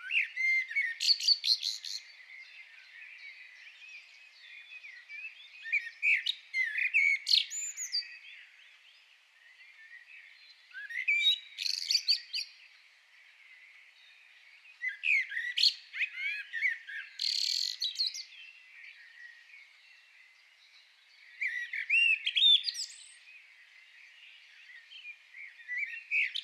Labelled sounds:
Common Blackbird (Turdus merula)